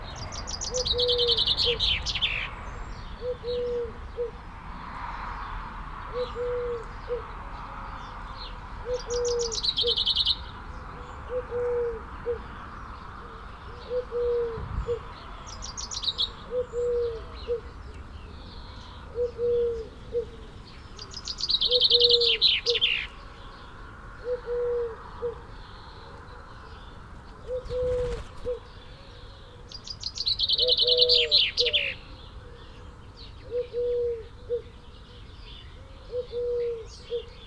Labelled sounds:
Common Chaffinch (Fringilla coelebs)
- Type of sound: song
- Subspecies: coelebs
- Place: Ryedale District (near Helperthorpe), North Yorkshire, England, United Kingdom
- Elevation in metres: 80
- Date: 2019-03-09 06:50